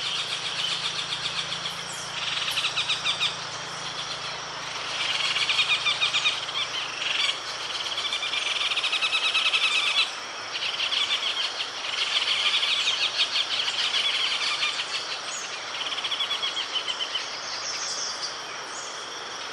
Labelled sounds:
Yellow-tufted Woodpecker (Melanerpes cruentatus)
- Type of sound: song